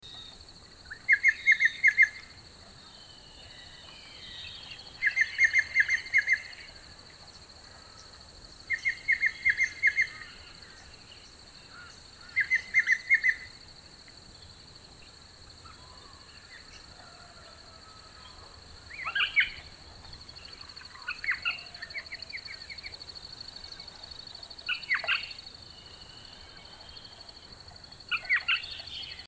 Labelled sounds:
Pale-headed Rosella (Platycercus adscitus)
- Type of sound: call
- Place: Pecheys Lagoon, Lower Tenthill, Queensland, Queensland, Australia
- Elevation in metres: 130
- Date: 2016-01-05 11:40
- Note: calls from a pair of birds perched high in a tall eucalypt that was part of a narrow band of trees near a large pond